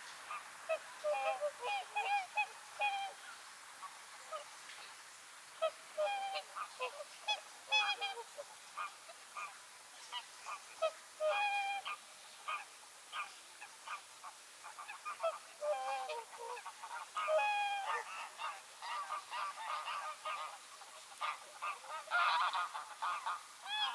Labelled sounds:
Whooper Swan (Cygnus cygnus)